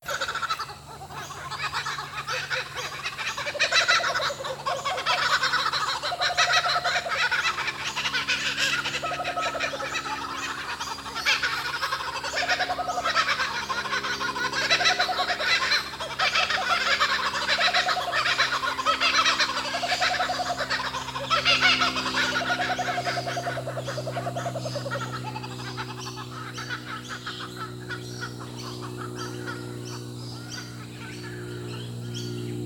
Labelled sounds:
Laughing Kookaburra (Dacelo novaeguineae)
- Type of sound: call
- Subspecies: novaeguineae
- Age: adult
- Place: Aspley, Brisbane City, Queensland, Australia
- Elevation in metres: 30
- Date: 2020-11-21 06:24
- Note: typical laughing calls